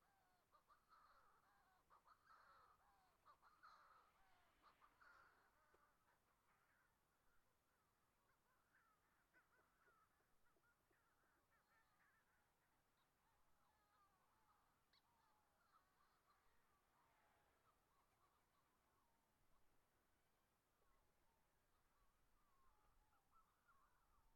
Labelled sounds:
Manx Shearwater (Puffinus puffinus)